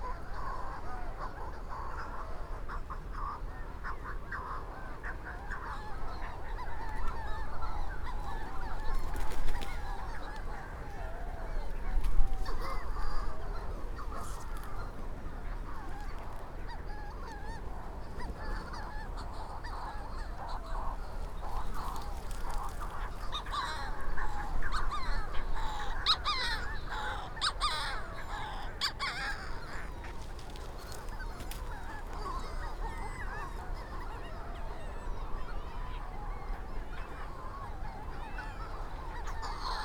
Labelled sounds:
Manx Shearwater (Puffinus puffinus)